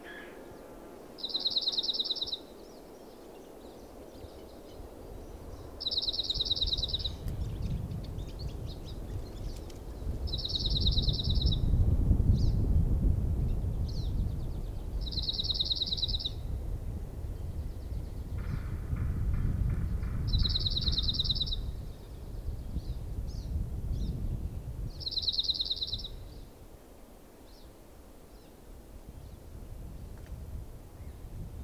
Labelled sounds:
Dark-eyed Junco (Junco hyemalis)
- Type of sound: song